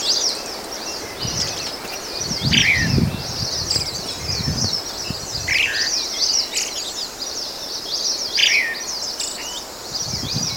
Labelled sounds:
Grey-sided Thrush (Turdus feae)
- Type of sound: song
- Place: Wuling Shan Nature Reserve, Hebei Province, China
- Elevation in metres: 1800
- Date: 2013-05-13 04:30
- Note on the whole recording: Bird singing from the top of a spruce tree